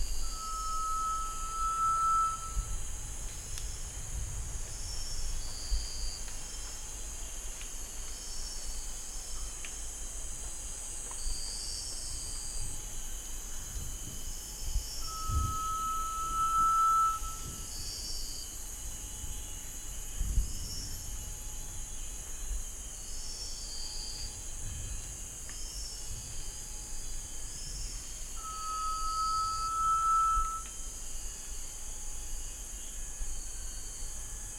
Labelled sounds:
Garnet Pitta (Erythropitta granatina)
- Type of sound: song